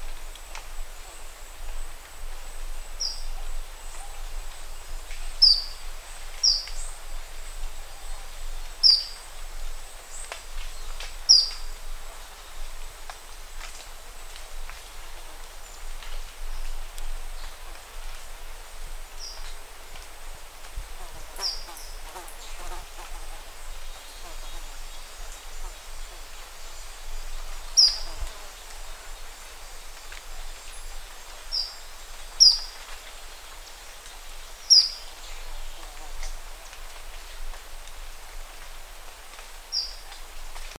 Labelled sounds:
Red-headed Manakin (Ceratopipra rubrocapilla)
- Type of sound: chamado